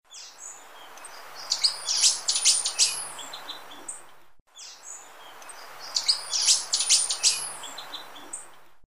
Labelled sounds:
Slaty Antwren (Myrmotherula schisticolor)
- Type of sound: call
- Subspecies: schisticolor
- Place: Pichincha: Mindo area, Ecuador
- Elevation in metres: 1400